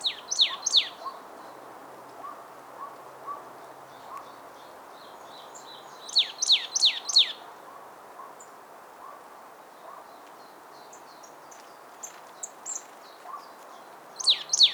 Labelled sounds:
Marsh Tit (Poecile palustris)